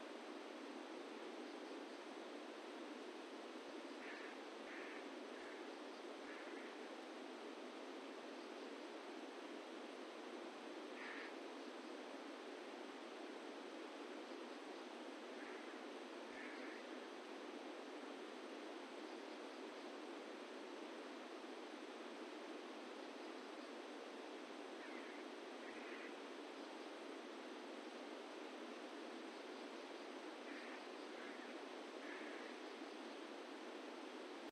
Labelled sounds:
Slender-billed Crow (Corvus enca)
- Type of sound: call
- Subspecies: celebensis
- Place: Toraut, Sulawesi, Indonesia
- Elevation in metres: 240
- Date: 2014-10-07 15:59